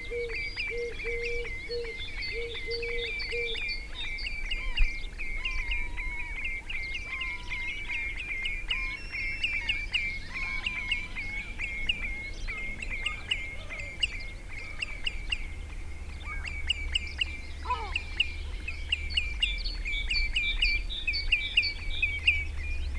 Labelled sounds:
Common Redshank (Tringa totanus)